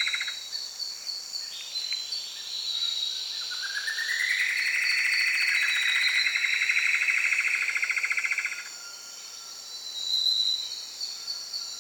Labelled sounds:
Plumbeous Antbird (Myrmelastes hyperythrus)
- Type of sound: call